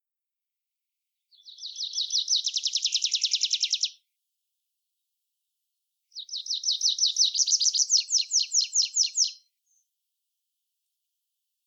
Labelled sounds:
Tree Pipit (Anthus trivialis)
- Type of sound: song
- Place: Muttersholtz, Bas-Rhin, Grand Est, France
- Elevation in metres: 160
- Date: 2017-04-21 15:49